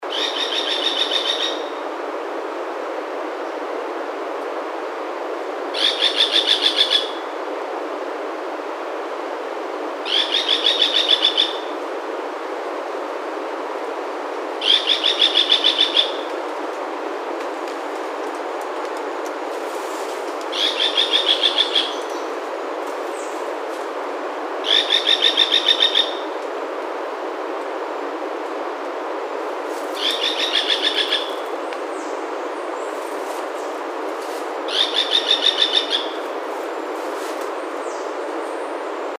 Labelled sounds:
Para Foliage-gleaner (Automolus paraensis)
- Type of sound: song
- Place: Pousada Rio Azul, PA, Brazil
- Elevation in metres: 200
- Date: 2008-07-15 07:55
- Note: RTP